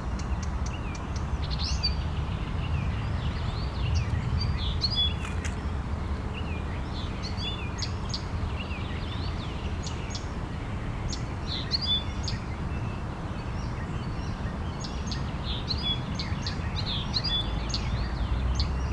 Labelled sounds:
Blyth's Reed Warbler (Acrocephalus dumetorum)
- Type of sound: song